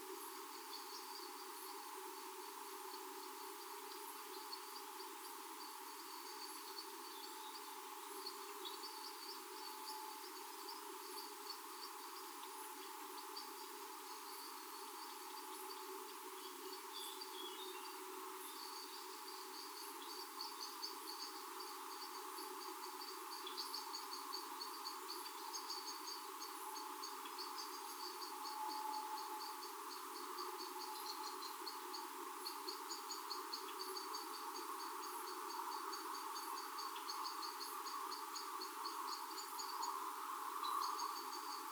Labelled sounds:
Common Blackbird (Turdus merula)